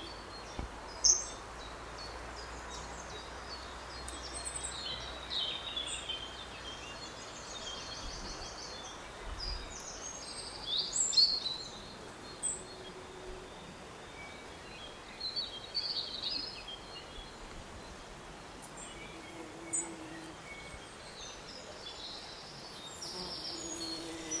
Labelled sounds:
Common Kingfisher (Alcedo atthis)
- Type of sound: call